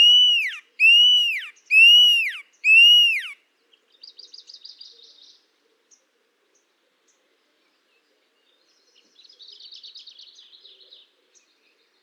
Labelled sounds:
Chinese Babax (Pterorhinus lanceolatus)
- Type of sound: song